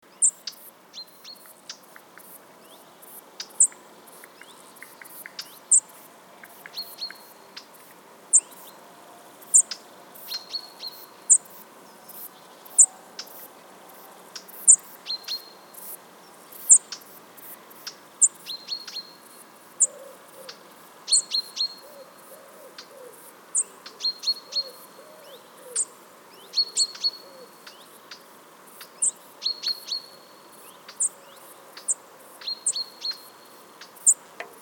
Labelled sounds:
Cirl Bunting (Emberiza cirlus)
- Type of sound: call
- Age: juvenile
- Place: Forêt Domaniale des Trois Pignons (near Arbonne-la-Forêt), Seine-et-Marne, Île-de-France, France
- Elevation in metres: 70
- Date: 2013-09-04 10:30
- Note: A dependent juvenile perched. Dependent but will be soon independent. This call is not begging call. It's now quite like the adult call (see XC147098 for exemple), but still a little longer